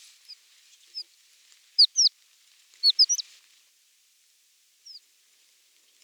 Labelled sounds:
Horned Lark (Eremophila alpestris)
- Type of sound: call, flight call
- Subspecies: brandti
- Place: Chandmani, Khovd, Mongolia
- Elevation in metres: 3000
- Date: 2022-08-27 10:00